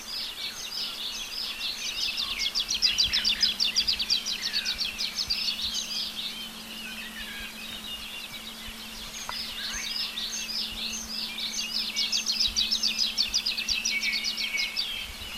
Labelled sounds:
Sri Lanka White-eye (Zosterops ceylonensis)
- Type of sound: call, song
- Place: Pattipola area, Sri Lanka
- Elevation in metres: 1900
- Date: 2007-03-11 05:45
- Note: A few birds in low trees at Pattipola entrance gate, km 21-22, at very first light